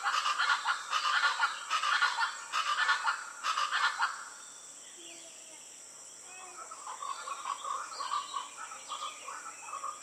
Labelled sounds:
Little Chachalaca (Ortalis motmot)
- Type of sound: song